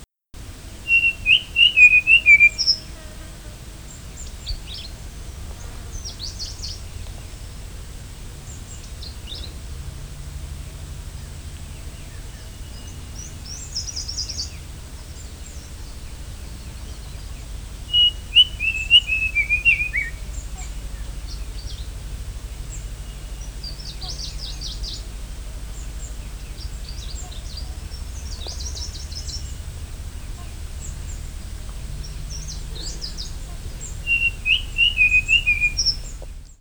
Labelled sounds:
Pale Blue Flycatcher (Cyornis unicolor)
- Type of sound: song